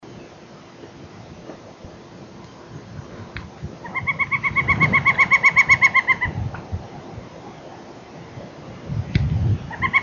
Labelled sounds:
Koepcke's Screech Owl (Megascops koepckeae)
- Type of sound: song
- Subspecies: hockingi
- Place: pm Peru 1.5 km W Mutca, Apurímac, Peru
- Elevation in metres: 3200
- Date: 2011-04-20 9:00